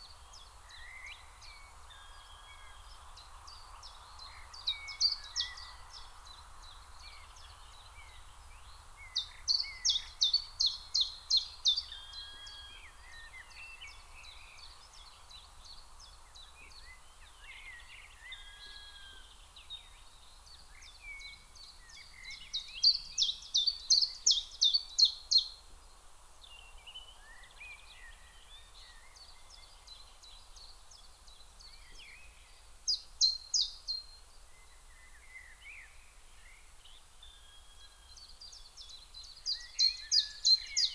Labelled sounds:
Common Chiffchaff (Phylloscopus collybita)
- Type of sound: song